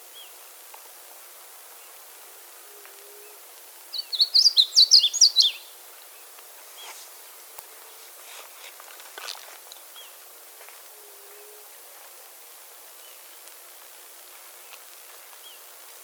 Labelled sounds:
Varied Bunting (Passerina versicolor)